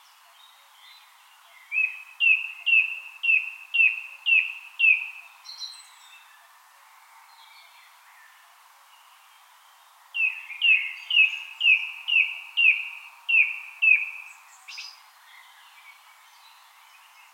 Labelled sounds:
Song Thrush (Turdus philomelos)
- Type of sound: song